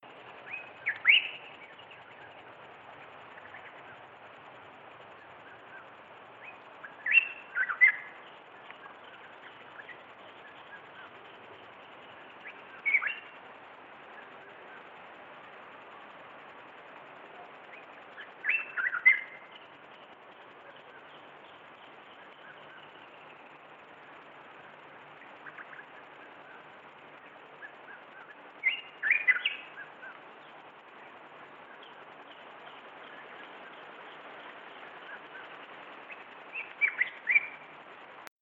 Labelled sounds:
Dark-capped Bulbul (Pycnonotus tricolor)
- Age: adult
- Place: Cheringoma, Sofala, Mozambique
- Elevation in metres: 90
- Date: 2019-12-15 05:30
- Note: Bird heard calling early in the morning in the dawn chorus in woodland in summer